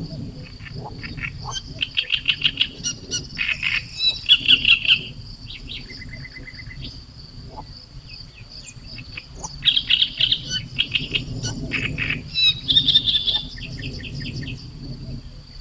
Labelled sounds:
Great Reed Warbler (Acrocephalus arundinaceus)
- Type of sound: song